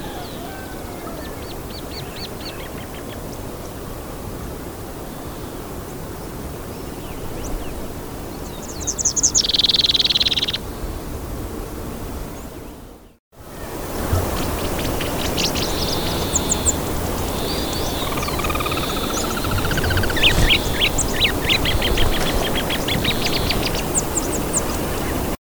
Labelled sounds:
Greenish Yellow Finch (Sicalis olivascens)